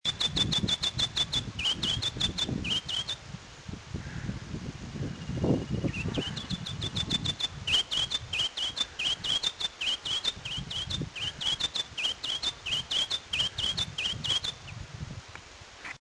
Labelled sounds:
Yellow-throated Longclaw (Macronyx croceus)
- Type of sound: song
- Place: Kibungo area, Rwanda
- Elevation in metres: 1500
- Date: 2010-11-15 15:20